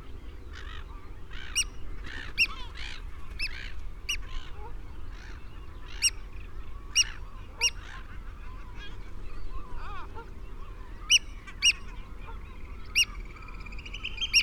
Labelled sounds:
Eurasian Oystercatcher (Haematopus ostralegus)